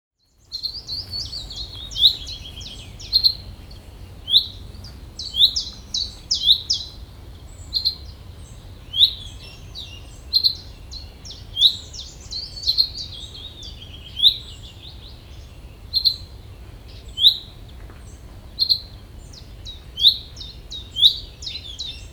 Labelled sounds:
Common Chaffinch (Fringilla coelebs)
- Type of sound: alarm call
- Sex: male
- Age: adult
- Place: Cudrefin, Broye-Vully, Vaud, Switzerland
- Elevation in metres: 440
- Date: 2020-05-09 08:25